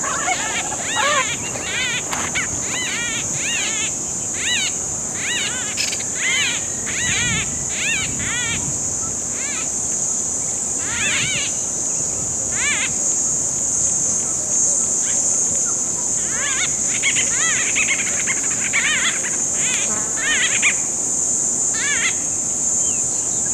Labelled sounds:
White-fronted Bee-eater (Merops bullockoides)
- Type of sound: song
- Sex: female, male
- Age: adult
- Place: Hells Gate National Park (near Sulmac Village), Naivasha, Nakuru County, Kenya
- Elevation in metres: 1900
- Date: 2023-06-13 08:00